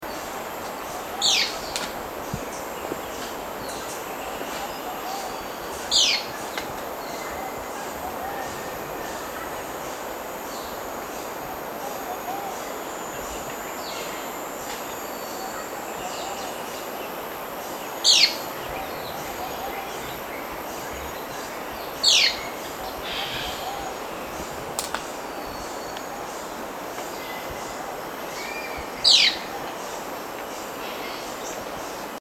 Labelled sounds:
Orange-collared Manakin (Manacus aurantiacus)
- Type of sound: call
- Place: Puntarenas, Costa Rica
- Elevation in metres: 260
- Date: 2019-07-26 06:30